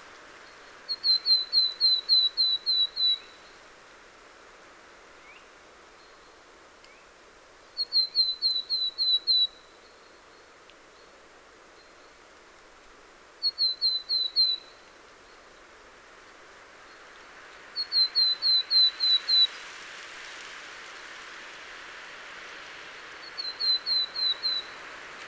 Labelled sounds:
Willow Tit (Poecile montanus)
- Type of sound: song